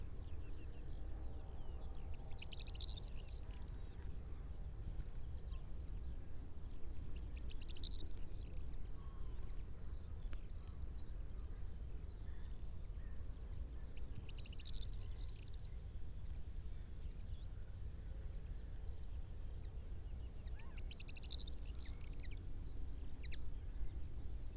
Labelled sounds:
Corn Bunting (Emberiza calandra)
- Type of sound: song
- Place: Ryedale District (near West Heslerton), North Yorkshire, England, United Kingdom
- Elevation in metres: 160
- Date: 2017-04-07 08:21